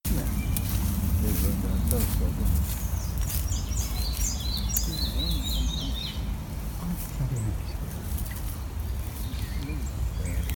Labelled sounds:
Red-breasted Flycatcher (Ficedula parva)
- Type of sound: song
- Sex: male
- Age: juvenile
- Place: Great Britain (near Ampfield), Hampshire, England, United Kingdom
- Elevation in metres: 50
- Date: 2016-05-29 11:30
- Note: First-summer male. Very rare bird in Hampshire - found by Nigel Jones